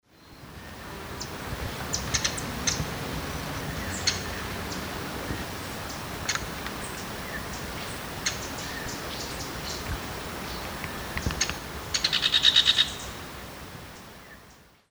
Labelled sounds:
Smoky-brown Woodpecker (Leuconotopicus fumigatus)
- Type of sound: alarm call, call
- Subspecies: obscuratus
- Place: El Oro: upper Buenaventura reserve, Ecuador
- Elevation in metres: 900
- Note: Moore et al. 2013: Bird Sounds of Ecuador DVD. Pair. Edited